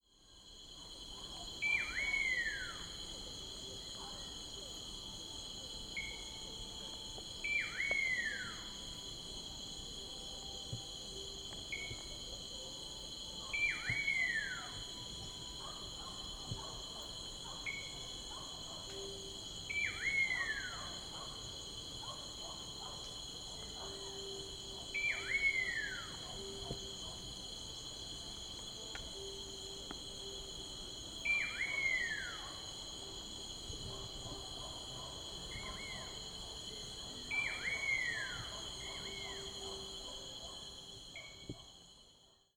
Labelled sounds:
Great Eared Nightjar (Lyncornis macrotis)
- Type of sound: song
- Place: Cat Tien - grassland area, Vietnam
- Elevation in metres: 120
- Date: 2019-12-27 18:00
- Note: Bird calling from tall dead tree between HQ and grasslands area. Not seen when calling but seen as shadow when flew